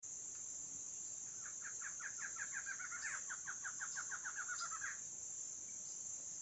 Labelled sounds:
Barred Antshrike (Thamnophilus doliatus)
- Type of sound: song
- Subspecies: radiatus
- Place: Pôrto Acre, Porto Acre, State of Acre, Brazil
- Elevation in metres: 150
- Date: 2018-06-25 16:30